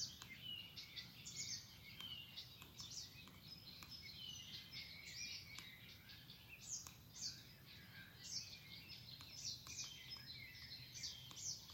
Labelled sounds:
Blyth's Reed Warbler (Acrocephalus dumetorum)
- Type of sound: song